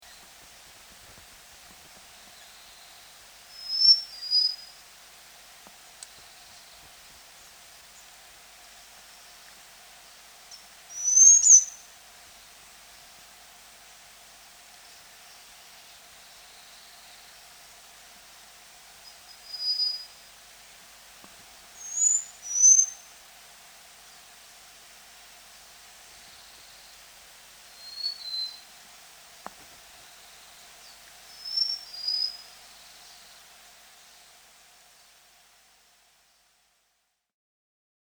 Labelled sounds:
Rufous-headed Tailorbird (Phyllergates heterolaemus)
- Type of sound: call, song
- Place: Mt Senaca, Mindanao, Philippines